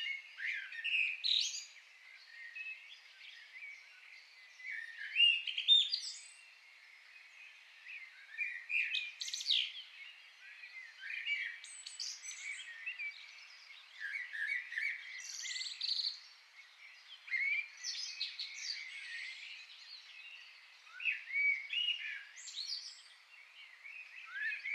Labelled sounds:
Common Blackbird (Turdus merula)